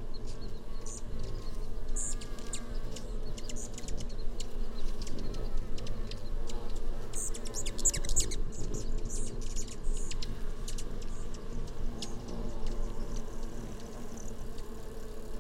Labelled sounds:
Rufous Hummingbird (Selasphorus rufus)